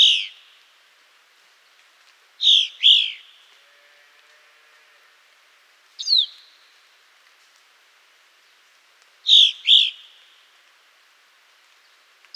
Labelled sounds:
Hooded Grosbeak (Hesperiphona abeillei)